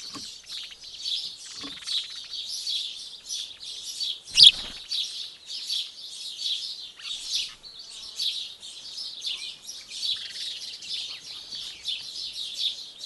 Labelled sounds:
House Sparrow (Passer domesticus)